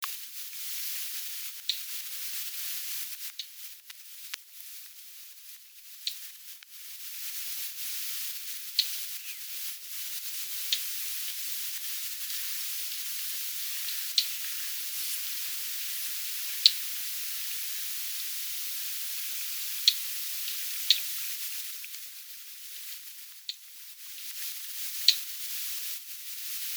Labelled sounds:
Black-hooded Sierra Finch (Phrygilus atriceps)
- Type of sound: call
- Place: Yavi, Yavi, Jujuy, Argentina
- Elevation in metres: 3400
- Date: 2017-09-28 15:30
- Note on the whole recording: Along the river north of Yavi, on a trail that leads to several old pictographs on nearby rocks